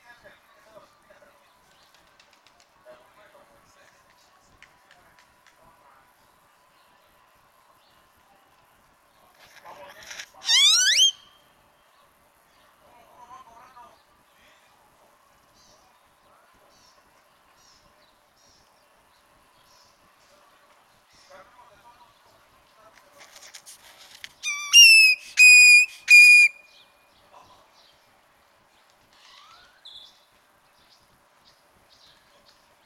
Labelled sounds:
Great-tailed Grackle (Quiscalus mexicanus)
- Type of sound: song